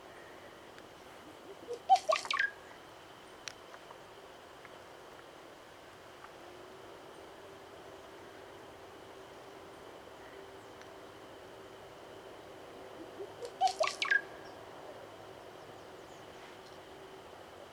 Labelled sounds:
Russet-backed Oropendola (Psarocolius angustifrons)
- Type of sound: song
- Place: San Sebastian de Palmitas, La Montaña, Colombia
- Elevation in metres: 2400
- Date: 2017-04-25 08:00